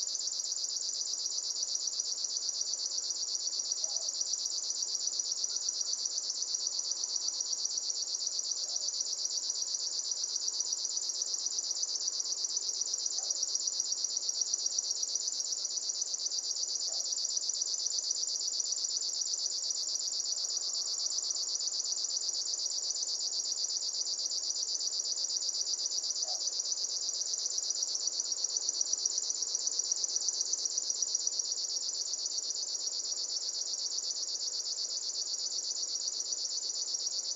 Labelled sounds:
River Warbler (Locustella fluviatilis)
- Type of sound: song